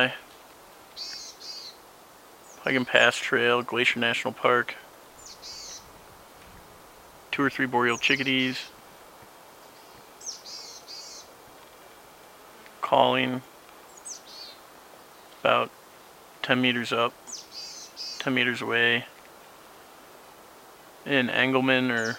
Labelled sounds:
Boreal Chickadee (Poecile hudsonicus)
- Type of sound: call